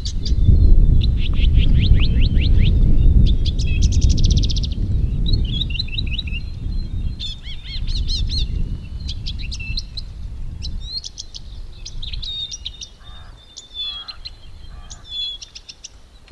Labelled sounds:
Melodious Lark (Mirafra cheniana)